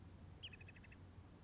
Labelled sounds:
Common Redshank (Tringa totanus)
- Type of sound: call
- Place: Gmina Rydzyna (near Dąbcze), leszczyński, wielkopolskie, Poland
- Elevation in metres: 90
- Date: 2019-08-18 07:15